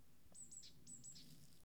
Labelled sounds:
Great Tit (Parus major)
- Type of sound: song
- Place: Verrone, Biella, Piedmont, Italy
- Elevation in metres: 260
- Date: 2014-05-16 08:00